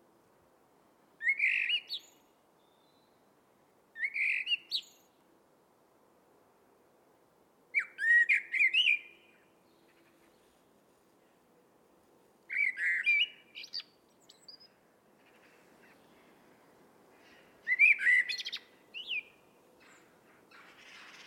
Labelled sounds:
Common Blackbird (Turdus merula)
- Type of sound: song